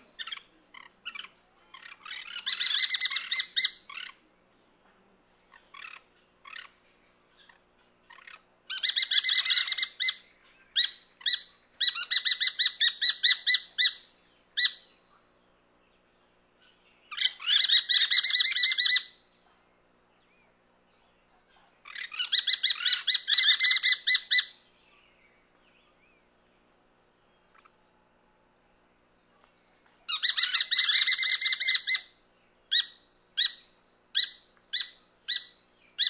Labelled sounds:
Grey-breasted Parakeet (Pyrrhura griseipectus)